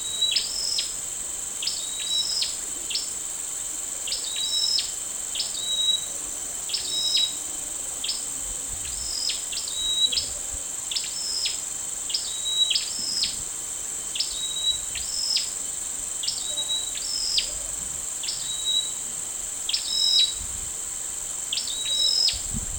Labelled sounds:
Ashy Tailorbird (Orthotomus ruficeps)